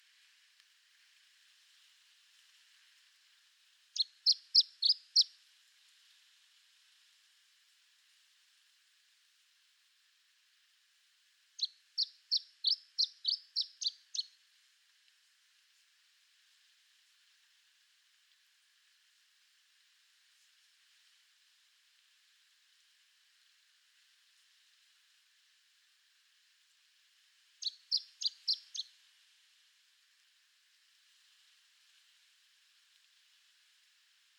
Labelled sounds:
Canary Islands Chiffchaff (Phylloscopus canariensis)
- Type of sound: song
- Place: Abona (near La Mareta), Santa Cruz de Tenerife, Canarias, Spain
- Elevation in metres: 10
- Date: 2020-02-02 06:50